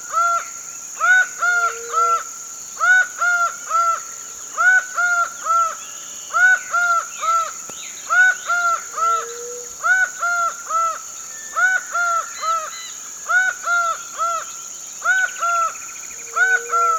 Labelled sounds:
Laughing Falcon (Herpetotheres cachinnans)
- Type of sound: song